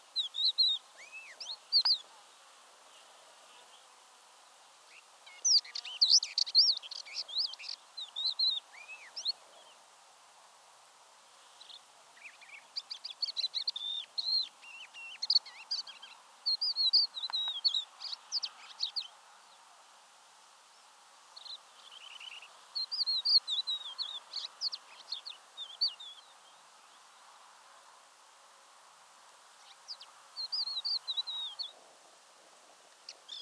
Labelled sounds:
Thekla's Lark (Galerida theklae)